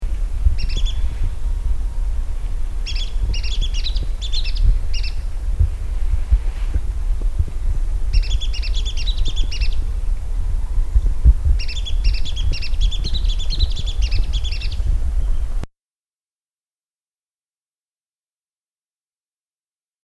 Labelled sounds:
Pygmy Nuthatch (Sitta pygmaea)
- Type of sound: call
- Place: Mex, Edomex, Rancho Jesus maria, Mexico
- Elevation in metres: 2400
- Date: 2011-08-28